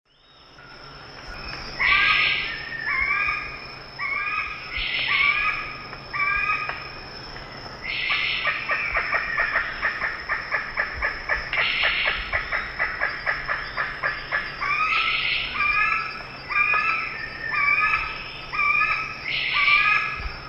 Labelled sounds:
Ivory-billed Aracari (Pteroglossus azara)
- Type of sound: call
- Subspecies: flavirostris
- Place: Napo: ‘Jatun Sacha Biological Station’ area, right bank of Río Napo, Ecuador
- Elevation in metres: 400